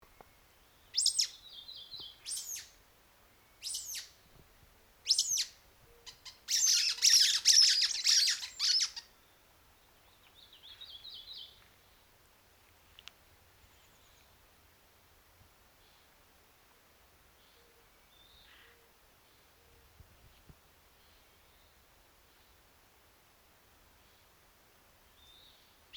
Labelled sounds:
Sulphur-bellied Flycatcher (Myiodynastes luteiventris)
- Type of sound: call
- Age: adult, juvenile
- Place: Madera Canyon, Santa Cruz Co., Arizona, United States
- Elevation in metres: 1500
- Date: 2019-07-21 08:30
- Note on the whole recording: About 15m away in oak/juniper woodland. First calls are dependent juveniles and then the louder calls that come it at about 0:06 are adults coming in